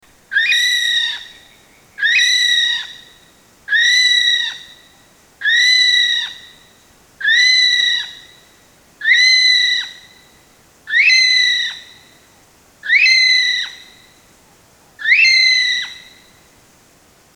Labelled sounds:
Okarito Kiwi (Apteryx rowi)
- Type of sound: call
- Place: Okarito, Westland District, West Coast, New Zealand
- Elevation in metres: 10
- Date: 2016-12-26 23:00